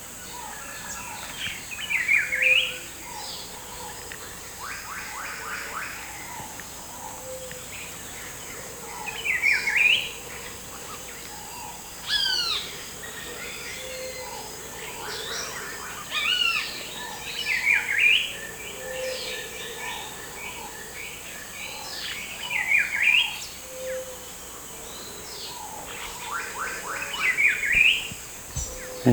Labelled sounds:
Rufous-browed Peppershrike (Cyclarhis gujanensis)
- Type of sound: song